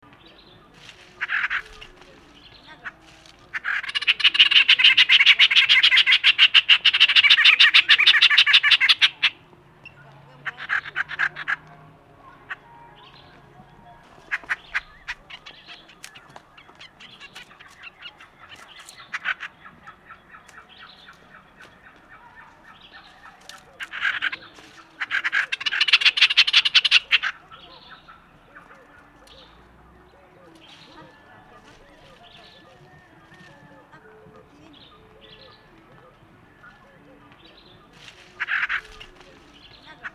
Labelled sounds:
Northern Brownbul (Phyllastrephus strepitans)
- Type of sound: call, song
- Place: Sof Omar, Ethiopia
- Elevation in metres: 1200
- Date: 2015-01-01 07:15